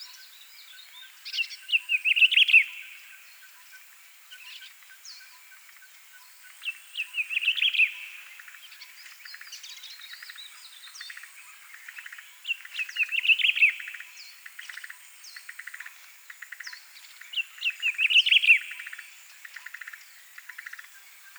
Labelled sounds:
Whistling Cisticola (Cisticola lateralis)
- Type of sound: song